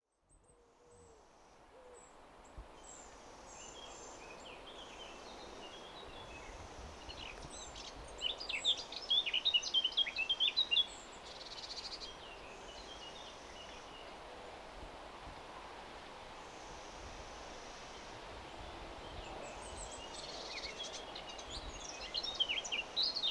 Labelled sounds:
Eurasian Blackcap (Sylvia atricapilla)
- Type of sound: song
- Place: Oxford Island, Lough Neagh, Co. Armagh, Northern Ireland, United Kingdom
- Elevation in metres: 10
- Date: 2021-07-05 10:00
- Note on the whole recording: Bird singing from dense shrubbery on edge of lush meadow with extensive hedgerows nearby. Not seen. Two cuts, taken 1-2mins apart included. At least one Blackcap singing more distantly in background. Also Wren, Blackbird and Blue Tit